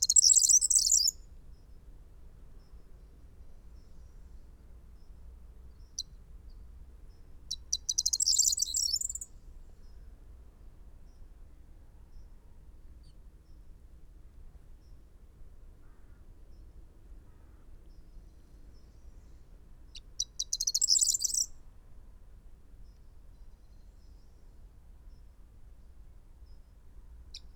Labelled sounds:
Corn Bunting (Emberiza calandra)
- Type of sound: call